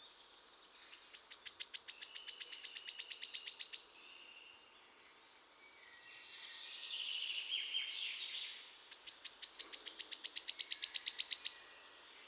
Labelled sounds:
Wood Warbler (Phylloscopus sibilatrix)
- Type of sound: alarm call